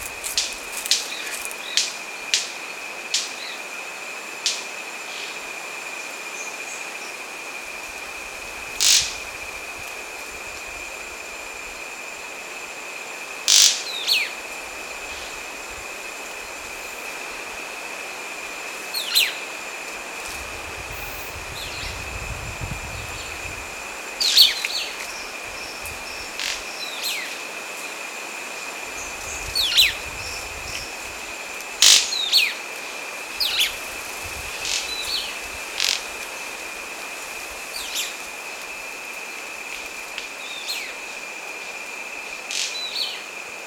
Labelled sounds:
White-collared Manakin (Manacus candei)
- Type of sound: song